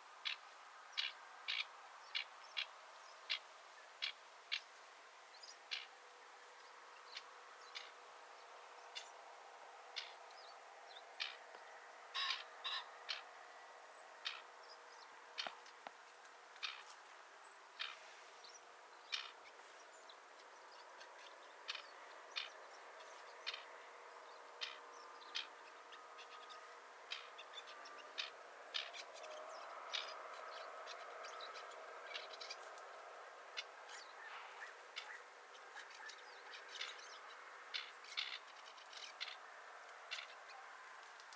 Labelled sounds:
Eurasian Reed Warbler (Acrocephalus scirpaceus)
- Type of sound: call